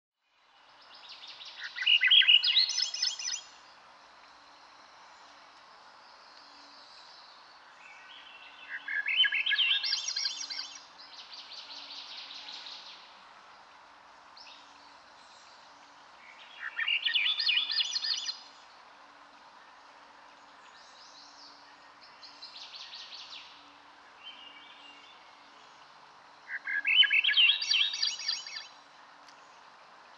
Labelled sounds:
Swainson's Thrush (Catharus ustulatus)
- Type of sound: song
- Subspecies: incanus
- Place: Creamers Field, Fairbanks, Fairbanks North Star, Alaska, United States
- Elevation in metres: 140
- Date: 2016-06-09 09:30